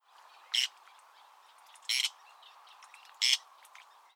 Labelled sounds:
Whiskered Tern (Chlidonias hybrida)
- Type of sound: flight call
- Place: Landkreis Vorpommern-Greifswald (near Murchin), Mecklenburg-Vorpommern, Germany
- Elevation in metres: 0
- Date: 2020-07-18 07:30